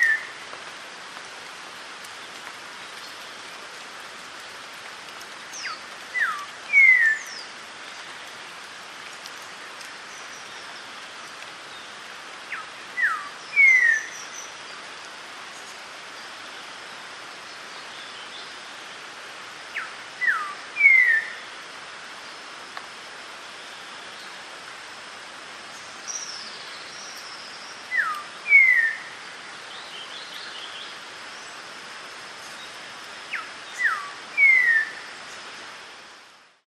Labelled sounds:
Blue-grey Saltator (Saltator coerulescens)
- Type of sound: song